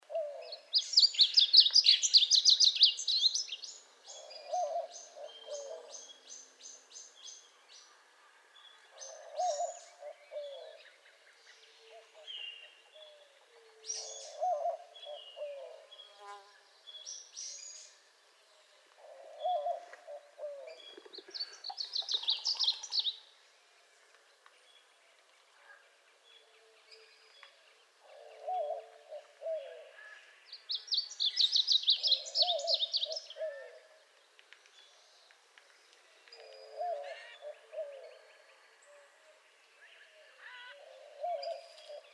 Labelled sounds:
Varied Bunting (Passerina versicolor)
- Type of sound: song
- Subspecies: dickeyae
- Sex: male
- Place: Minas Nuevas, Álamos, Sonora, Mexico
- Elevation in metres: 400
- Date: 2018-07-20 06:38
- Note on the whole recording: one-year-old male singing; all brown; different from the one recorded earlier today; interval altered at 0:55, that last song probably a fragment; Arroyo Aguamarina; individual No 2 recorded on this date